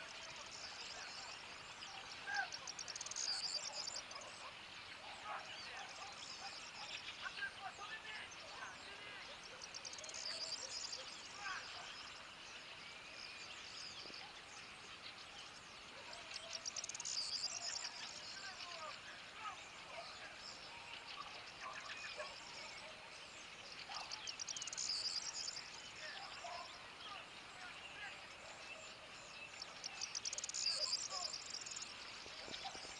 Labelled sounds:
Corn Bunting (Emberiza calandra)